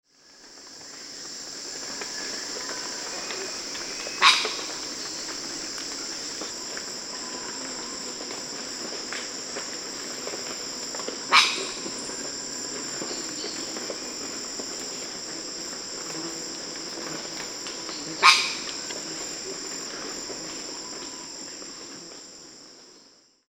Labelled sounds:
Halmahera Paradise-crow (Lycocorax pyrrhopterus)
- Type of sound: call
- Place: Lolobata National Park, Binagara Halmahera, Indonesia
- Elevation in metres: 190
- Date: 2015-01-03 08:41